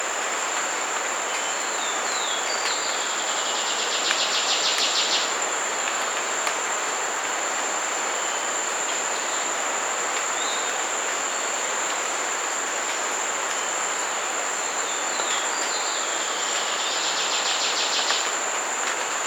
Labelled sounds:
Buff-rumped Warbler (Myiothlypis fulvicauda)
- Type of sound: song
- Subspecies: semicervina
- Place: Playa de Oro, Esmeraldas Province, Ecuador
- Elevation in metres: 160
- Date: 2012-03-24 07:24